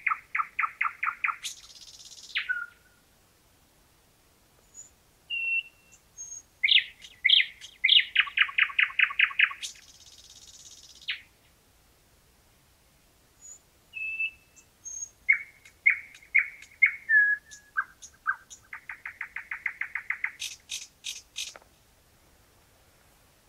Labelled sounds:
Thrush Nightingale (Luscinia luscinia)
- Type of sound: song